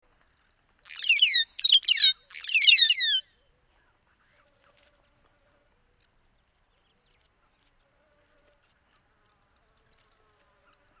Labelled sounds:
White-headed Buffalo Weaver (Dinemellia dinemelli)
- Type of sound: call, song
- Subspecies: dinemelli
- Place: Bilen Lodge, Ethiopia
- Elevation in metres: 800
- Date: 2014-12-22 17:40